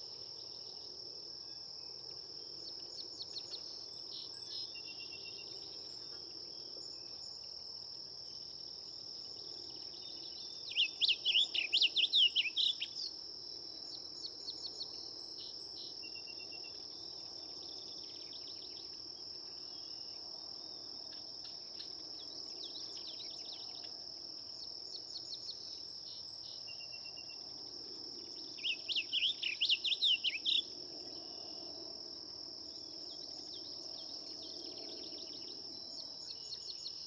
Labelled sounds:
Blue Grosbeak (Passerina caerulea)
- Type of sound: song